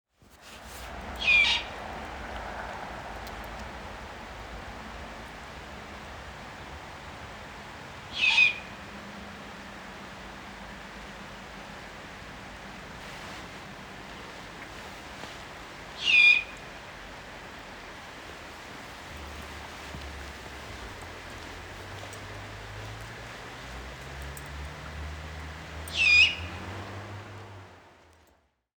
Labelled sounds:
Great Horned Owl (Bubo virginianus)
- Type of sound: begging call
- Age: juvenile
- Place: Old St Vrain Rd, Boulder Cty, CO, United States
- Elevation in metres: 1700
- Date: 2023-10-24 18:08
- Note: Juvenile sitting on rock ledge making these calls